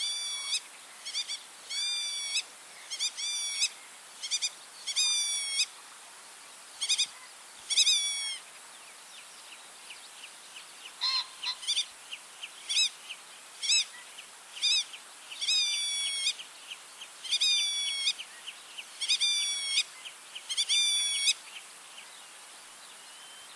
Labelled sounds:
Black-tailed Godwit (Limosa limosa)
- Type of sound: alarm call